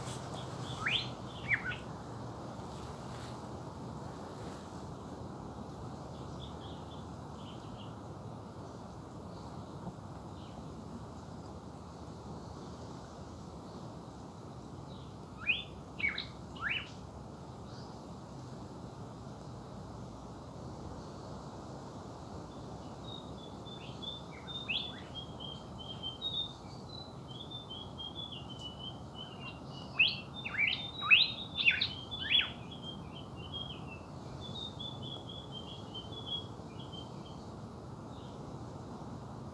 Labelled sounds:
White-breasted Whistler (Pachycephala lanioides)
- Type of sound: call
- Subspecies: fretorum
- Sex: female
- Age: adult
- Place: Coconut Grove, City of Darwin, Northern Territory, Australia
- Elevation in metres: 10
- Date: 2023-09-02 14:35
- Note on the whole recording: calls from bird in mangroves on seaward margin adjacent to mudflat at low tide